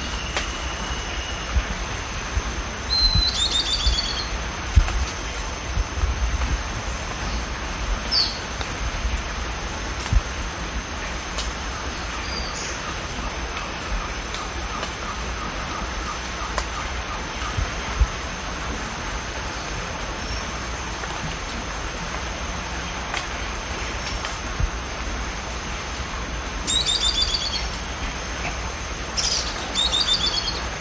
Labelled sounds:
Southern Beardless Tyrannulet (Camptostoma obsoletum)
- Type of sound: song